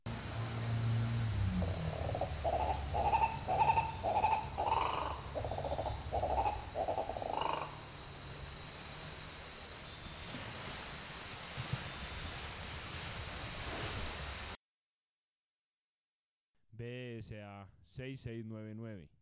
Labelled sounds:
Green Ibis (Mesembrinibis cayennensis)
- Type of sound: song
- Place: PNN Chiribiquete, Solano, Caquetá, Colombia
- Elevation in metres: 350
- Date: 2001-02-01